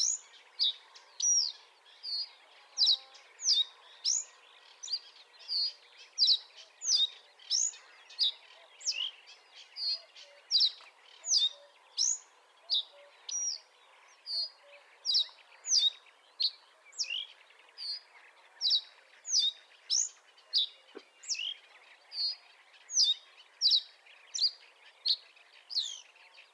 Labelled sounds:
Common Reed Bunting (Emberiza schoeniclus)
- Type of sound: song